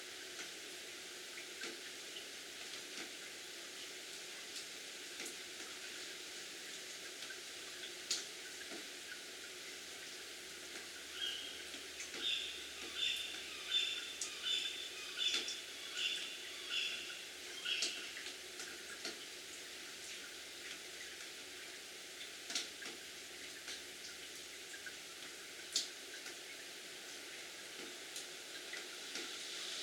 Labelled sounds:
Tawny Owl (Strix aluco)
- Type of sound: call
- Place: Edsgatan, Karlstad, Värmlands län, Sweden
- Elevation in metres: 60
- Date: 2020-10-09 04:00
- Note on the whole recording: In the rain